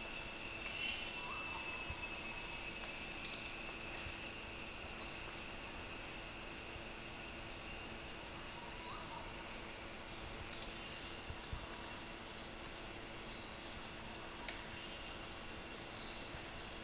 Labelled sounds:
Little Slaty Flycatcher (Ficedula basilanica)
- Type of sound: song